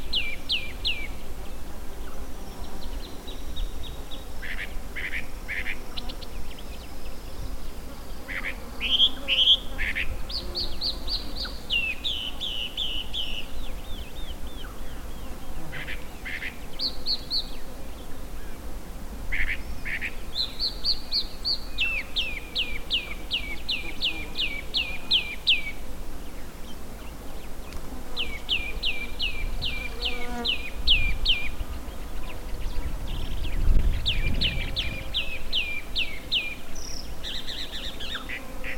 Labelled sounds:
Chalk-browed Mockingbird (Mimus saturninus)
- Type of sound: song